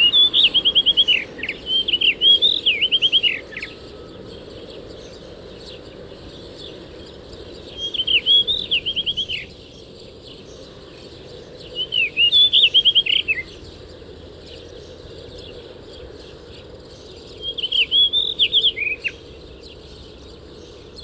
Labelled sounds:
Blue Rock Thrush (Monticola solitarius)
- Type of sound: song